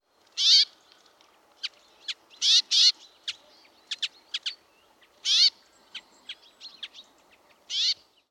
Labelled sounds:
Brambling (Fringilla montifringilla)
- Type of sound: flight call
- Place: Sönnerstgrundet, Umeå, Västerbottens län, Sweden
- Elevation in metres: 0
- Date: 2020-08-28 07:00